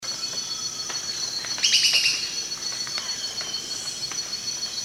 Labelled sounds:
Tschudi's Woodcreeper (Xiphorhynchus chunchotambo)
- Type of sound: call
- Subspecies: napensis
- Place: Napo: 'Gareno (Guaponi) Lodge', Ecuador
- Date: 2004-07-13 06:05
- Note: Extract from around 28 s on XC251782. Note similarity to ML74788